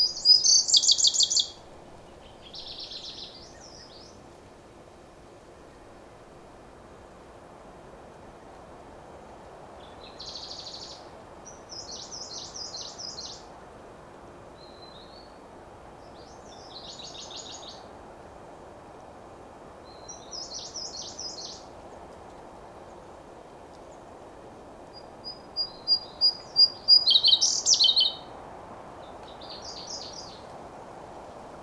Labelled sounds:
Indian Blue Robin (Larvivora brunnea)
- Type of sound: song